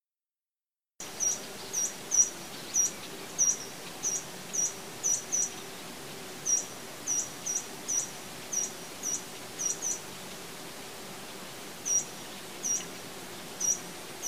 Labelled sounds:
Taiwan Fulvetta (Fulvetta formosana)
- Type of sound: call
- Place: Alishan Township, Chiayi County, Taiwan Province, Taiwan
- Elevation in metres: 2400
- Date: 2017-08-20 07:00
- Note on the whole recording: about 20 meters far away, I have not seen, maybe in the pine tree. record by iphone, so i have amplified this voice